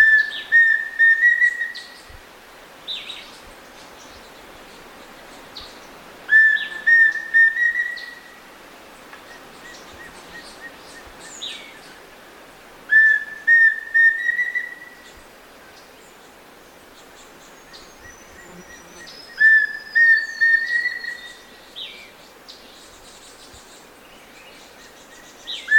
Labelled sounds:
Pheasant Cuckoo (Dromococcyx phasianellus)
- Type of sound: song